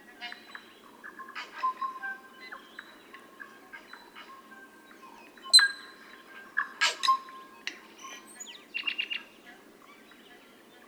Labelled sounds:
Tui (Prosthemadera novaeseelandiae)
- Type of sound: song